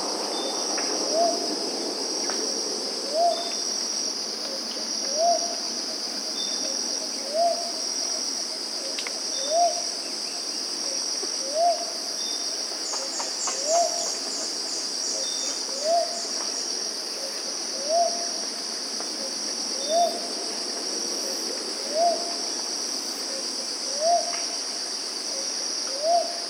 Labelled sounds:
Philippine Cuckoo-Dove (Macropygia tenuirostris)
- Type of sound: song